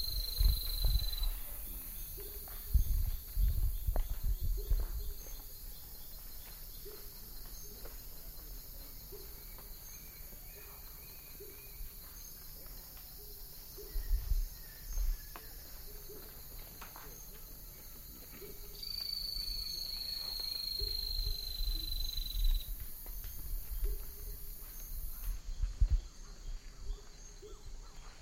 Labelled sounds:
White-chested Puffbird (Malacoptila fusca)
- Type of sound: song